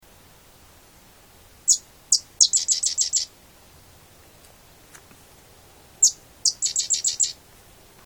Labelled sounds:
Sedge Wren (Cistothorus stellaris)
- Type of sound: song
- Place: Wetlands near Beaverhill Lake, Alberta, Canada
- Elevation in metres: 700
- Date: 2012-08-07 07:30